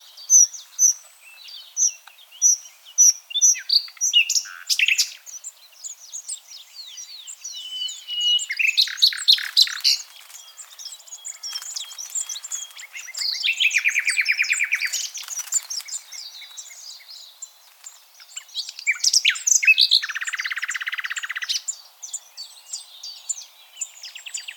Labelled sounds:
Dunnock (Prunella modularis)
- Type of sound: call
- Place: Marçay, Vienne, Nouvelle-Aquitaine, France
- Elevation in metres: 140
- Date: 2020-04-15 10:59
- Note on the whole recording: Recorder: Zoom F1 + SGH-6 mic chase between 4 dunnock